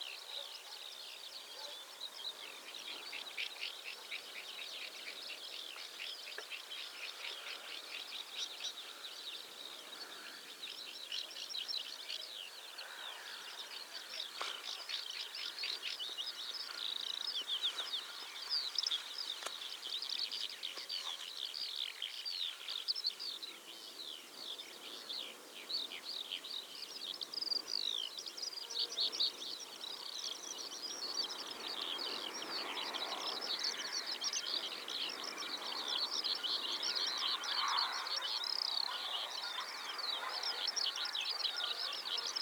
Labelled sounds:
Swinhoe's Snipe (Gallinago megala)